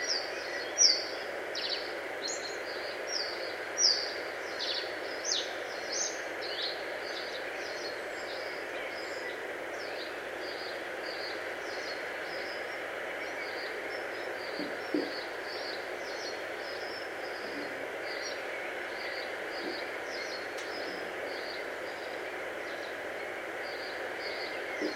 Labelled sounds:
Common Reed Bunting (Emberiza schoeniclus)
- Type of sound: song